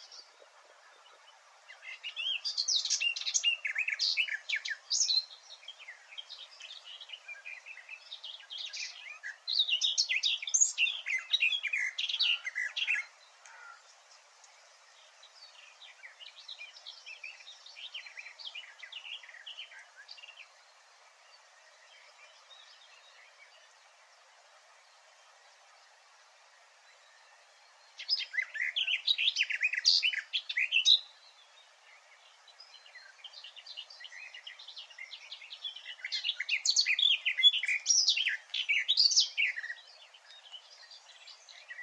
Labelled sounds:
Garden Warbler (Sylvia borin)
- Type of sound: song